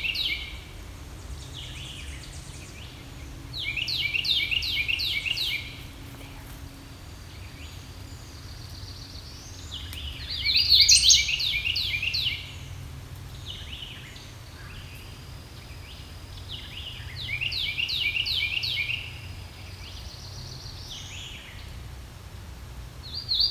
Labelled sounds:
Hooded Warbler (Setophaga citrina)
- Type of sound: song